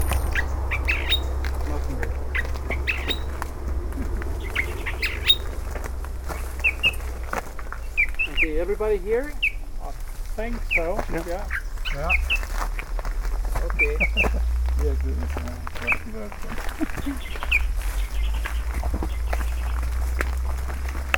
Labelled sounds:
Galapagos Mockingbird (Mimus parvulus)
- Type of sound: song
- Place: Los Gemelos, Islas Galápagos, Ecuador
- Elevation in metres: 600
- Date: 2018-11-08 16:00